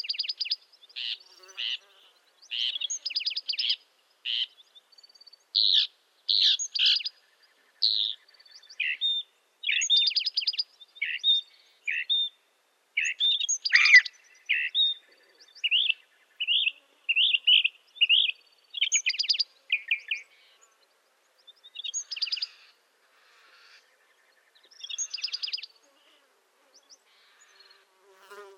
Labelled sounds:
Scaled Quail (Callipepla squamata)